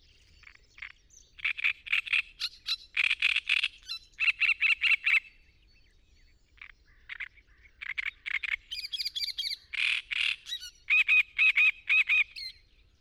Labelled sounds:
Great Reed Warbler (Acrocephalus arundinaceus)
- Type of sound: song